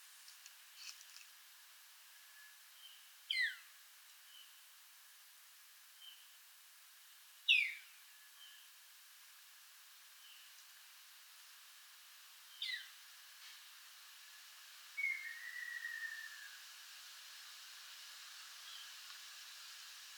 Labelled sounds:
Buff-throated Woodcreeper (Xiphorhynchus guttatus)